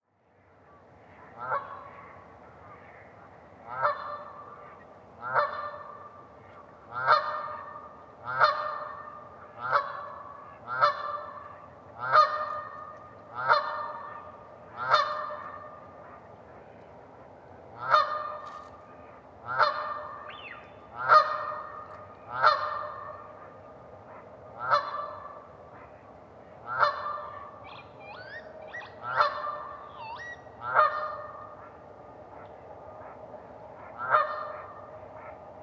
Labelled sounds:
Canada Goose (Branta canadensis)
- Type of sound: call
- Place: Ratuträsket, Robertsfors Ö, Robertsfors Municipality, Västerbotten County, Sweden
- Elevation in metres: 20
- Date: 2022-04-24 21:00